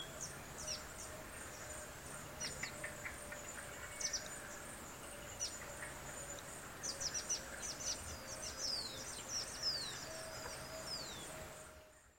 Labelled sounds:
Lavender Waxbill (Glaucestrilda caerulescens)
- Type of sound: call
- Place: Dômes de Fabedougou, Comoé, Burkina Faso
- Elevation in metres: 340
- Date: 2017-07-02 09:00
- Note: Contact calls between a small group